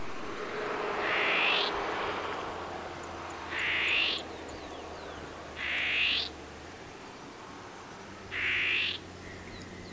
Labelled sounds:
Rufous-winged Antshrike (Thamnophilus torquatus)
- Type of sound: call
- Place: Mucugê, Chapada Diamantina, Bahia, Brazil
- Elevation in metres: 1000
- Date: 2017-11-03 16:30